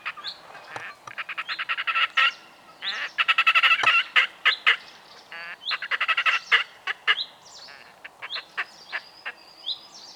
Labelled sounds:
Red-necked Grebe (Podiceps grisegena)
- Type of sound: call
- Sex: female, male
- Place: Juva (near Härkälä), Pieksämäki sub-region, South Savo, Finland
- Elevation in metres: 150
- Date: 2022-05-26 08:30